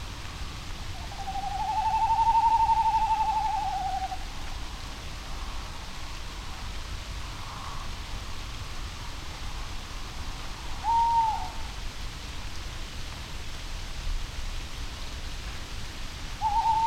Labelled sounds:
Tawny Owl (Strix aluco)
- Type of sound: call